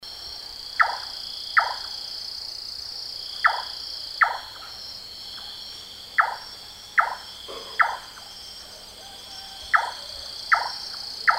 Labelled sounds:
Large-tailed Nightjar (Caprimulgus macrurus)
- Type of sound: song
- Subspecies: bimaculatus
- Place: Samarn Bird Camp, Phetchaburi, Thailand
- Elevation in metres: 250
- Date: 2012-01-24